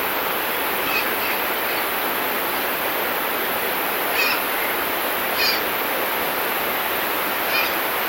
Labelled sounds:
Lord Derby's Parakeet (Psittacula derbiana)
- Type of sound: call, flight call
- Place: China-, China
- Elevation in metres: 2900
- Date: 2014-07-16 11:00